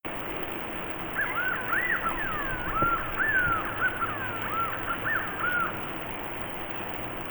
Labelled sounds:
Andaman Green Pigeon (Treron chloropterus)
- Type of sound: song
- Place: Manipur NP (aka Mt Harriet) - along road to summit, India
- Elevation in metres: 360
- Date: 2022-03-14 09:37